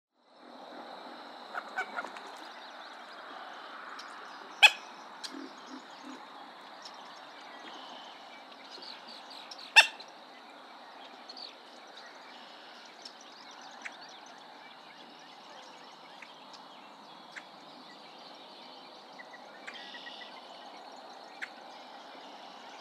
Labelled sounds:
Common Gallinule (Gallinula galeata)
- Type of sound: call
- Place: Pintail Loop, Cameron Prairie NWR, Cameron Parish, LA, United States
- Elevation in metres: 0
- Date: 2017-04-13 06:30
- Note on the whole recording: Natural vocalizations from two birds swimming in freshwater marsh